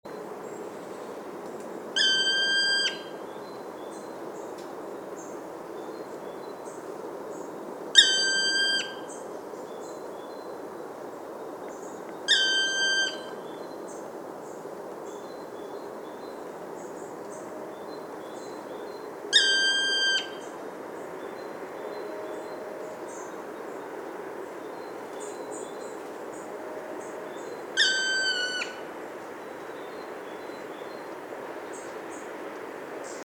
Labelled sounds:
Black Woodpecker (Dryocopus martius)
- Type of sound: call
- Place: Blaricummer Heide, Blaricum, Netherlands
- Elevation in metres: 30
- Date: 2009-01-30 10:00
- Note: Excitement-call of male